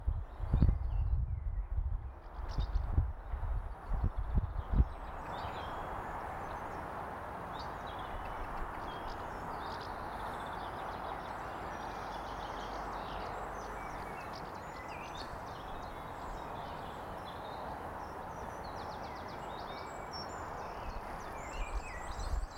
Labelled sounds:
Common House Martin (Delichon urbicum)
- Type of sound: call
- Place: Kerry Pike, Mount Desert, Cork, County Cork, Ireland
- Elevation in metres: 40
- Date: 2017-05-17 16:00
- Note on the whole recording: Calls from a small feeding flock overhead